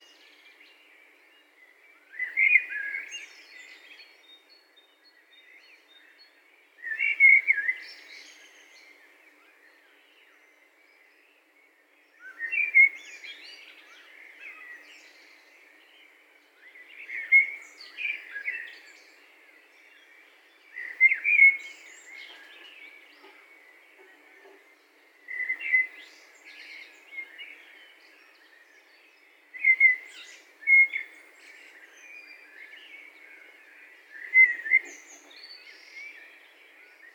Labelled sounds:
Common Blackbird (Turdus merula)
- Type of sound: song
- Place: Bobingen / Schwettinger -in Bayern, Germany
- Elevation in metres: 516
- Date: 2021-05-16